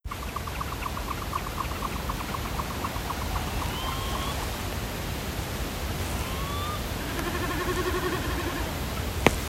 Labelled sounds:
Jack Snipe (Lymnocryptes minimus)
- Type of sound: song
- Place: Uppsala, Uppsala County, Sweden
- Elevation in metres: 10
- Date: 2024-04-29 22:20